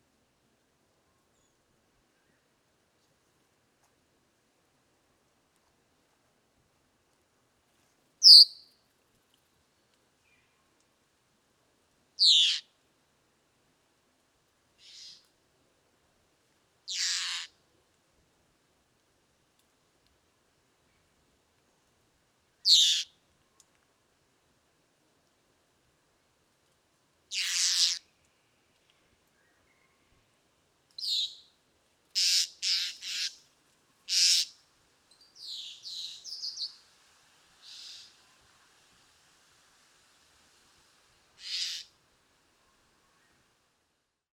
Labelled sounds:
Spotted Forktail (Enicurus maculatus)
- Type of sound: call